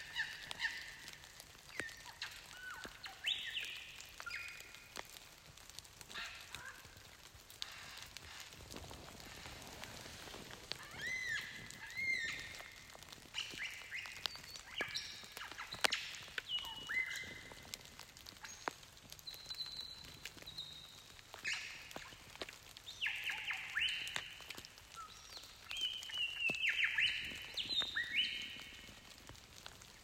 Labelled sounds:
Superb Lyrebird (Menura novaehollandiae)